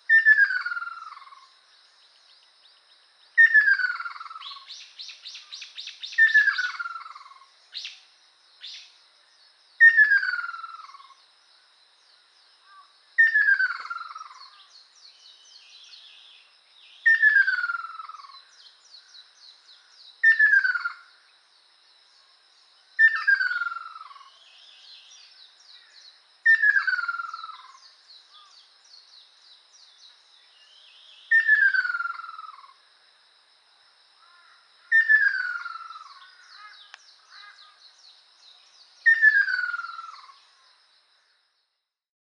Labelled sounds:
Ruddy Kingfisher (Halcyon coromanda)
- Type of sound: song